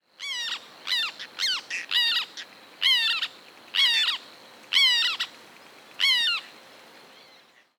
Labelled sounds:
Black Tern (Chlidonias niger)
- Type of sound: call, flight call
- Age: adult
- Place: Gmina Pszczyna (near Wisła Wielka), Powiat pszczyński, Śląskie, Poland
- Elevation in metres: 240
- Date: 2021-06-30 17:54
- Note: Water reservoir, small breeding colony, ME 66, Tascam DR-100 MK III